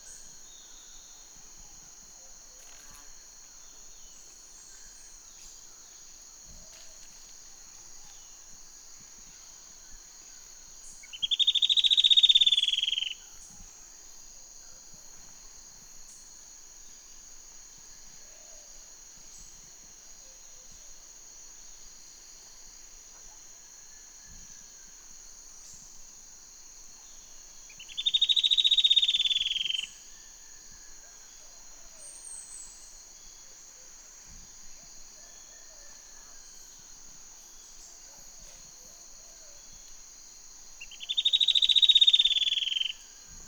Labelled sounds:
Yellow-breasted Antwren (Herpsilochmus axillaris)
- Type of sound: song